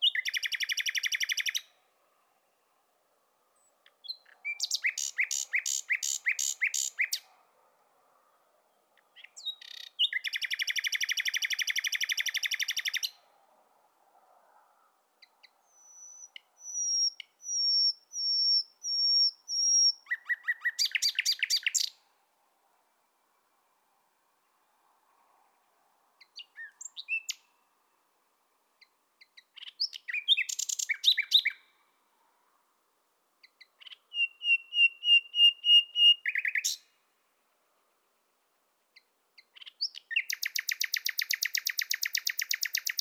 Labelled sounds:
Common Nightingale (Luscinia megarhynchos)
- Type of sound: song